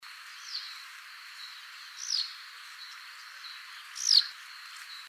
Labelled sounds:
Madagascar Wagtail (Motacilla flaviventris)
- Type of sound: call
- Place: Ranomafana roadside, Ranomafana NP, Fianarantsoa Prov., Madagascar
- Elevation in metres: 1100
- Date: 2008-11-20 05:50
- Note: Flight call